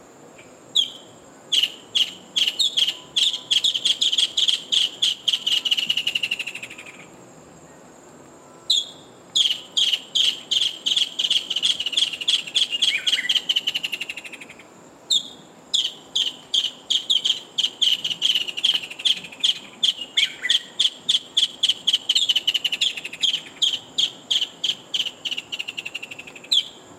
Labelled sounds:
Mangrove Kingfisher (Halcyon senegaloides)
- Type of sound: song
- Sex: female, male
- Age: adult
- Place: Cheringoma, Sofala, Mozambique
- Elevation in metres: 90
- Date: 2019-12-14 16:00
- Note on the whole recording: A pair of Mangrove Kingfishers singing in duet from a tree near their nesting hole in a termite nest attached to a tree trunk in mid summer